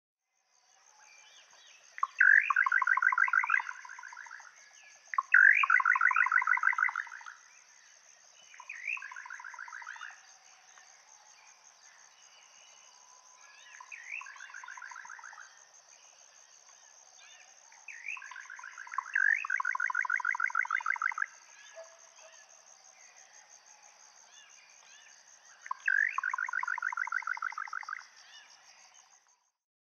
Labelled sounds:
Little Nightjar (Setopagis parvula)
- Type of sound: song
- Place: North-east of Taco Pozo, Chaco, Argentina
- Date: 2013-10-22 19:00